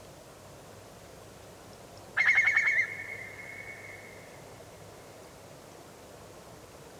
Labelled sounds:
Eurasian Curlew (Numenius arquata)
- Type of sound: call
- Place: Plougastel-Daoulas, Finistère, Bretagne, France
- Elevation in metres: 10
- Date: 2021-01-07 06:03
- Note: Less common call. Soundtrap